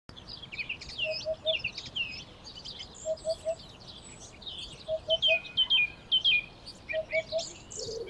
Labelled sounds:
Eurasian Hoopoe (Upupa epops)
- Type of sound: song
- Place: Dahme-Spreewald (Friedrichshof), Brandenburg, Germany
- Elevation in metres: 40
- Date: 2015-04-27 09:00